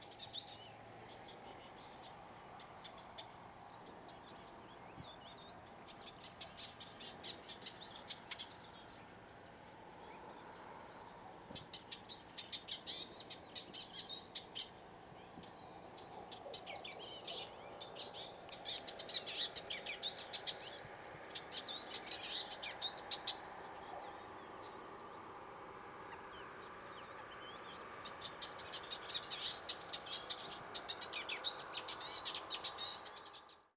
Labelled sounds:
Western Olivaceous Warbler (Iduna opaca)